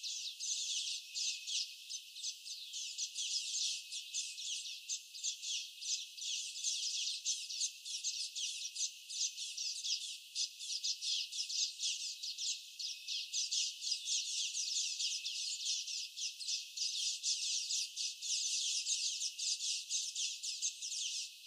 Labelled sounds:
Common Waxbill (Estrilda astrild)
- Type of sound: call